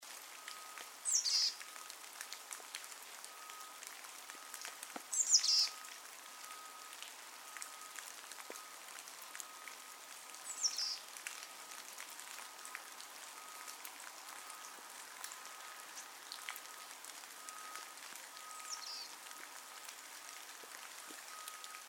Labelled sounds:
Boreal Chickadee (Poecile hudsonicus)
- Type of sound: call
- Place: Hilltop Park, Anchorage, Alaska, United States
- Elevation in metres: 150
- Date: 2015-10-07 12:00
- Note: Vocalizations probably in response to pishing from single bird as it moved through open subalpine spruce/fir/birch woodland, about 2-5m up. Light rain